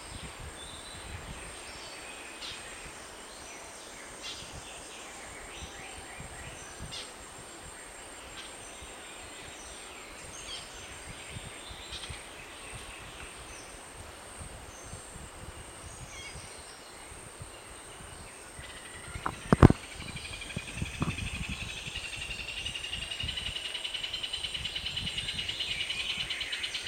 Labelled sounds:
Dohrn's Warbler (Sylvia dohrni)
- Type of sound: song